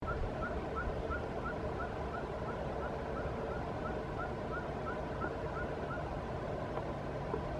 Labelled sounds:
Ferruginous Pygmy Owl (Glaucidium brasilianum)
- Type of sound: song
- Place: Ajo, Pima County, Arizona, United States
- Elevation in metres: 340
- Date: 2015-03-14 19:30